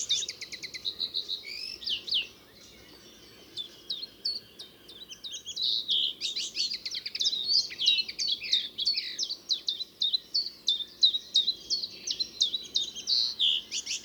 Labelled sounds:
Common Linnet (Linaria cannabina)
- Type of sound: song